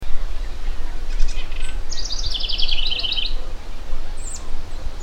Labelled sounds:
House Wren (Troglodytes aedon)
- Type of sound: km south of Fishing Lake, SK song
- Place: Canada
- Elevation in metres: 3
- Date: 2013-05-25 07:09